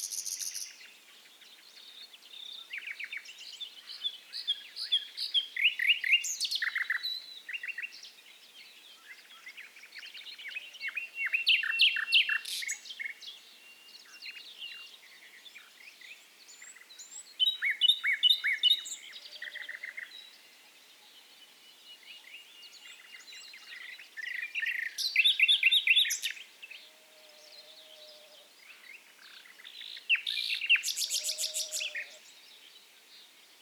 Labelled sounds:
Common Nightingale (Luscinia megarhynchos)
- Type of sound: song